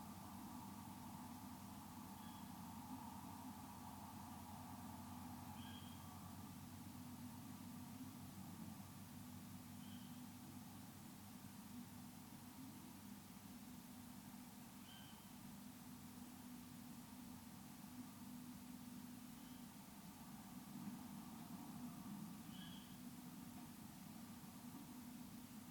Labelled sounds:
Tawny Owl (Strix aluco)
- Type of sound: call
- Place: Great Britain (near Kintore), Aberdeenshire, Scotland, United Kingdom
- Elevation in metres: 60
- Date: 2020-09-28 02:21
- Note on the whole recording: Part of overnight recording with Tascam DR-05X. Call similar to some designated as "female adult" on Xeno Canto